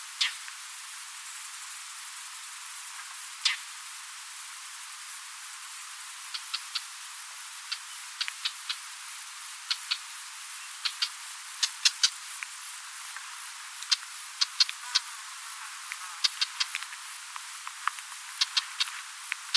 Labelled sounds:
Red-backed Shrike (Lanius collurio)
- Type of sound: alarm call